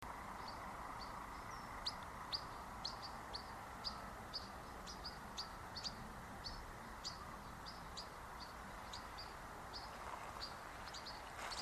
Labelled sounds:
European Pied Flycatcher (Ficedula hypoleuca)
- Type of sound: call
- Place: Margem do Rio Minho, Vila Nova de Cerveira, Viana do Castelo, Portugal
- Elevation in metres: 20
- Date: 2017-09-09 09:22